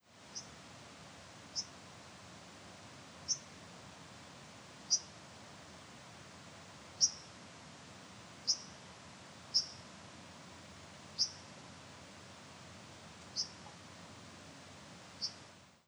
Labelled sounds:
White-throated Dipper (Cinclus cinclus)
- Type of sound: call
- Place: Degersjön, Umeå Municipality, Västerbottens län, Sweden
- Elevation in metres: 50
- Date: 2020-03-31 05:00